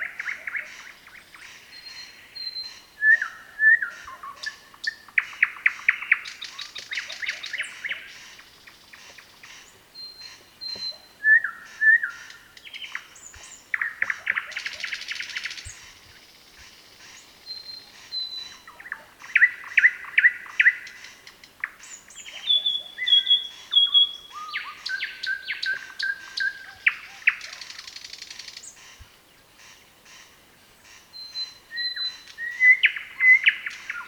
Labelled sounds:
Thrush Nightingale (Luscinia luscinia)
- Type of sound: song